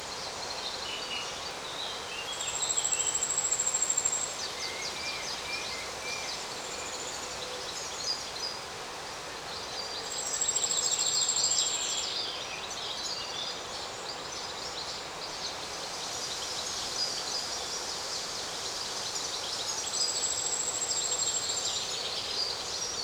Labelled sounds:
Eurasian Wryneck (Jynx torquilla)
- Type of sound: call
- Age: juvenile
- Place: Parque del agua, Zaragoza, Aragón, Spain
- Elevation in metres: 200
- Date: 2020-06-16 19:00